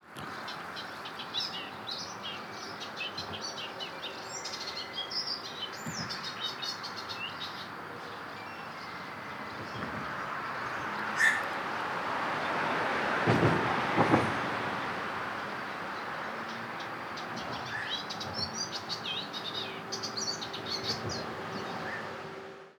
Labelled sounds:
Western Olivaceous Warbler (Iduna opaca)
- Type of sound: song
- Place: El Condado (near El Rocío), Huelva, Andalusia, Spain
- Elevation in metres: 0
- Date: 2022-07-02 07:10